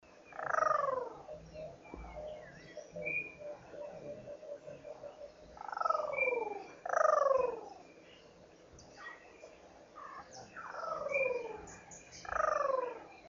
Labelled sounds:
Mourning Collared Dove (Streptopelia decipiens)
- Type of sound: call
- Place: South Luangwa National Park Home, Zambia
- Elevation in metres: 510
- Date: 2004-04-01 07:15